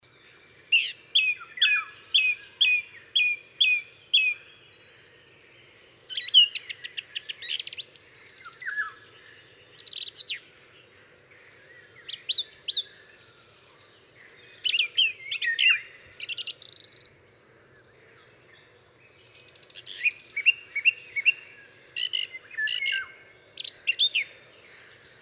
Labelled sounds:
Song Thrush (Turdus philomelos)
- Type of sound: song
- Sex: male
- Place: Abrera, El Baix Llobregat, Catalunya, Spain
- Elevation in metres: 100
- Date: 2023-05-07 08:00